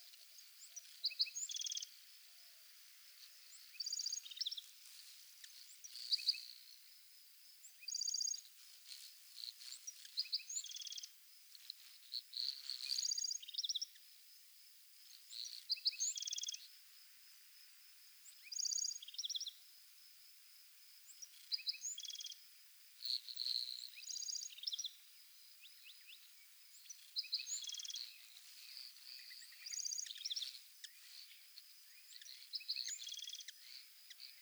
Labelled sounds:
Black-throated Sparrow (Amphispiza bilineata)
- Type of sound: song